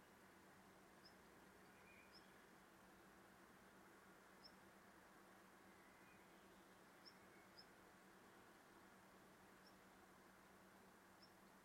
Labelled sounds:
Black Redstart (Phoenicurus ochruros)